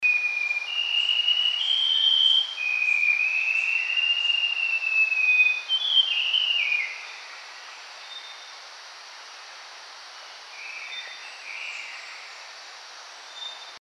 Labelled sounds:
Black Shama (Copsychus cebuensis)
- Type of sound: song
- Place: Nug-As Forest, Alcoy, Cebu, Central Visayas, Philippines
- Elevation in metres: 750
- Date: 2020-03-04 09:37